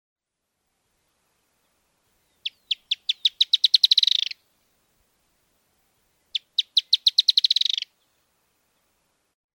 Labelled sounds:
Firewood-gatherer (Anumbius annumbi)
- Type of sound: song
- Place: Estancia El Potrero, Gualeguaychu, Entre Rios, Argentina